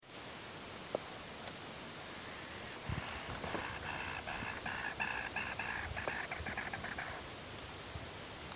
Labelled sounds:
Black Rail (Laterallus jamaicensis)
- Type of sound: call
- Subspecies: tuerosi
- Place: Ondores, Junin, Peru
- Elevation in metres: 4100
- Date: 2013-10-22 13:00